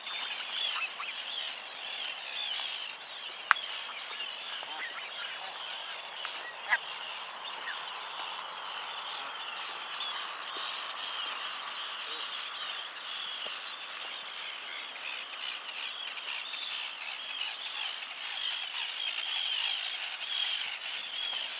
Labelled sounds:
Barnacle Goose (Branta leucopsis)
- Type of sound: alarm call
- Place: Eastern Region, Iceland
- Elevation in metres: 10
- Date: 2018-08-09 19:00